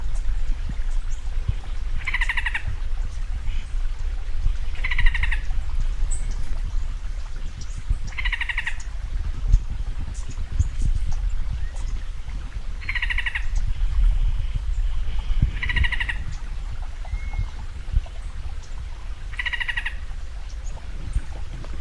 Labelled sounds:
Henna-hooded Foliage-gleaner (Clibanornis erythrocephalus)
- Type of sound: song?
- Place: Abra Porculla, Piura, Peru
- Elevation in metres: 2100
- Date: 2006-09-17 09:00
- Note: After playback, great bird!